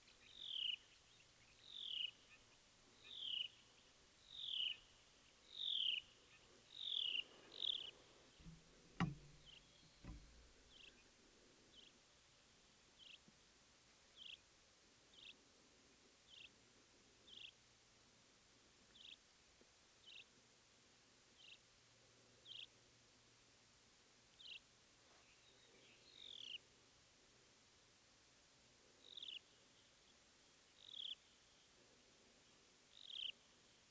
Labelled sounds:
Desert Lark (Ammomanes deserti)
- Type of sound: song
- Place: Province de Boulemane, Fès-Meknès, Morocco
- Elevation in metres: 1200
- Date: 2019-05-12 06:30